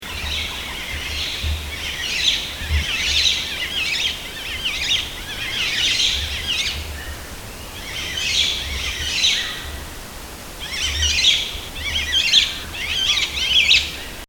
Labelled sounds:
Large Cuckooshrike (Coracina macei)
- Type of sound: call
- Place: Kanha, Balaghat, Madhya Pradesh, India
- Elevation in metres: 600
- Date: 2007-03-04 15:00